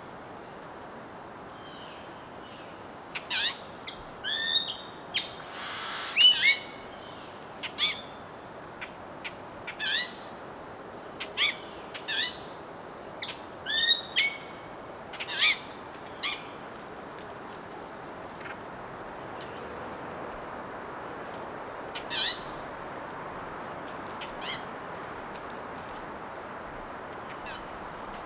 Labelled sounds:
Austral Blackbird (Curaeus curaeus)
- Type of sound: call